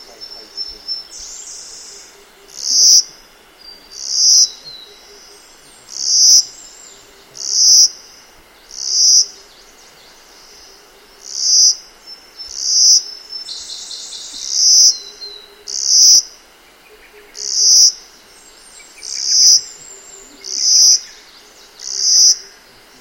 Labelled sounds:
Baikal Bush Warbler (Locustella davidi)
- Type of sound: song